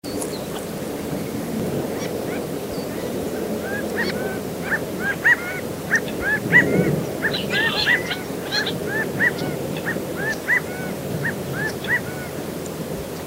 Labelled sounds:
Gambel's Quail (Callipepla gambelii)
- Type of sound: song
- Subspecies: gambelii
- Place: Henderson Bird Viewing Preserve, Henderson, Nevada, United States
- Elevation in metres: 400
- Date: 2009-03-05
- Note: Several birds here at the preserve